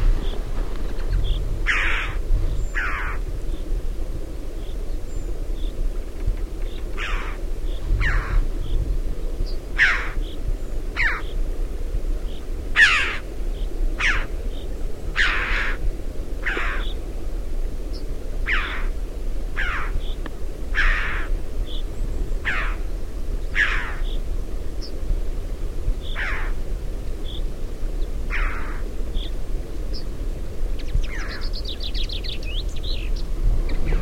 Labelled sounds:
Red-billed Chough (Pyrrhocorax pyrrhocorax)
- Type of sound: song